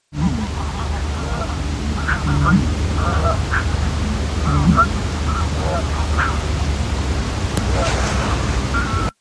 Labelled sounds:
Eurasian Bittern (Botaurus stellaris)
- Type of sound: song
- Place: Tåkern, Sweden
- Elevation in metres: 100
- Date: 2024-02-27 11:30
- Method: in the hand